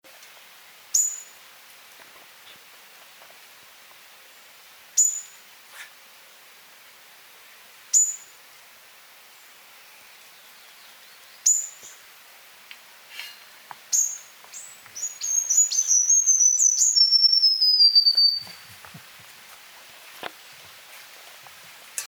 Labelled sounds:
White-rimmed Warbler (Myiothlypis leucoblephara)
- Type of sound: call, song
- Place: Teresópolis, Rio de Janeiro, Brazil
- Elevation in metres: 1200
- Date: 2017-10-06 13:30
- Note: About 10ft away in mature Atlantic rain forest near a bamboo stand